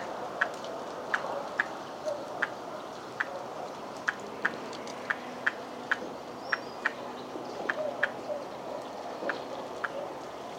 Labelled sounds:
European Nightjar (Caprimulgus europaeus)